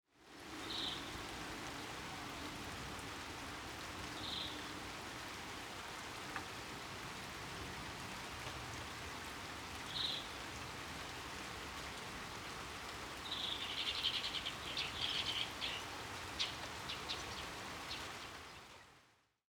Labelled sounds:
Alpine Accentor (Prunella collaris)
- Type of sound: call
- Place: Cordes-sur-Ciel, Tarn, Occitanie, France
- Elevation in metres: 280
- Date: 2022-11-21 08:15
- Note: High-pass filtered. ls14 + stereo em272 module